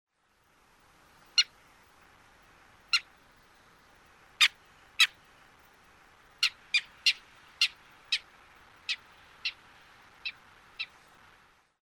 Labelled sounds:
South American Tern (Sterna hirundinacea)
- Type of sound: call
- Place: Isla Martillo (Estancia Harberton), provincia Tierra del Fuego, Argentina
- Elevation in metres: 0
- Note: 99%